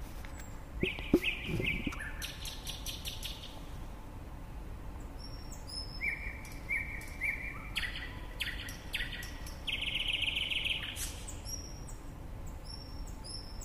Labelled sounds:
Thrush Nightingale (Luscinia luscinia)
- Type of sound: song